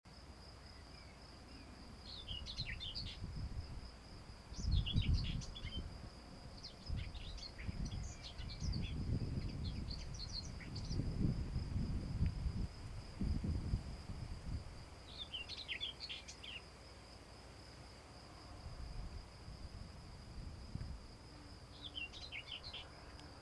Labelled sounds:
Common Whitethroat (Curruca communis)
- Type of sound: song
- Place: Bargen, Schaffhausen, Schaffhausen, Switzerland
- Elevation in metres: 700
- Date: 2020-05-19 10:00